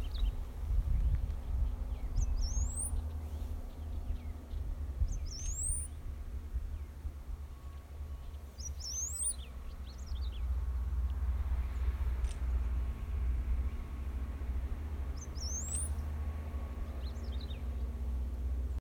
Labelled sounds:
Rufous-backed Inca Finch (Incaspiza personata)
- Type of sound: song